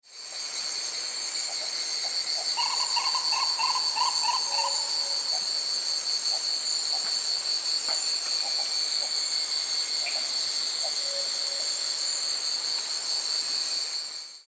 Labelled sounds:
Green Ibis (Mesembrinibis cayennensis)
- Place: Ouanary aircraft and digue, French Guiana
- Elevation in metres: 2
- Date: 2010-03-12